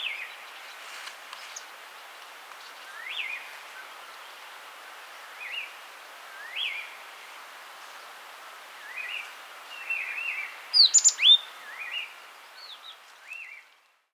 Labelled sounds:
Himalayan Black-lored Tit (Machlolophus xanthogenys)
- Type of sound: song